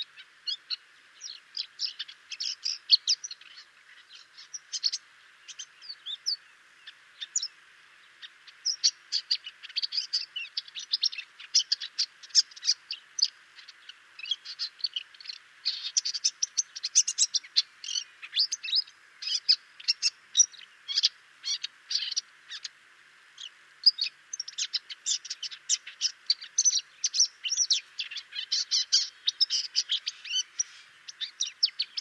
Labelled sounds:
Marsh Warbler (Acrocephalus palustris)
- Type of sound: song